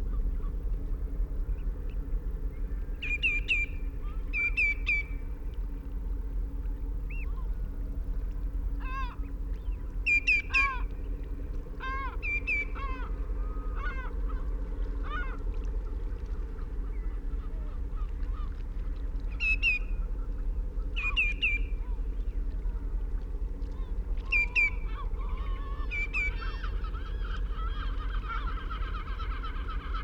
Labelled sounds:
Common Greenshank (Tringa nebularia)
- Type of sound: call